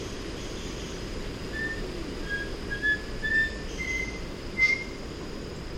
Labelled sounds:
Cinnamon-tailed Fantail (Rhipidura fuscorufa)
- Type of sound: song
- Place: Tanimbar, nr Kormomolin, Yamdena Island, Maluku, Indonesia
- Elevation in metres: 90
- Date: 2017-08-12 06:30